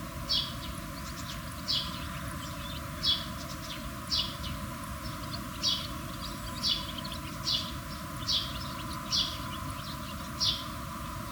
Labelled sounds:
Barn Swallow (Hirundo rustica)